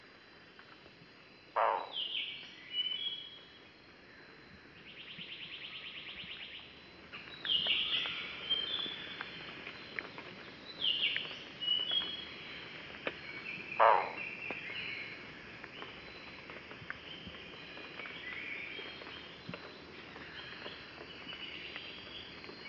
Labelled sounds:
Philippine Frogmouth (Batrachostomus septimus)
- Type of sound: call
- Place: Rajah Sikatuna NP, Bohol, Philippines
- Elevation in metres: 380
- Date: 2016-05-21 05:00